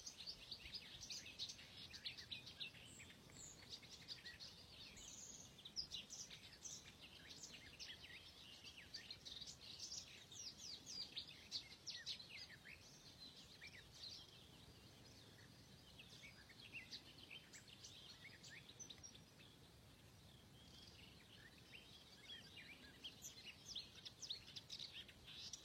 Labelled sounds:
Marsh Warbler (Acrocephalus palustris)
- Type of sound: song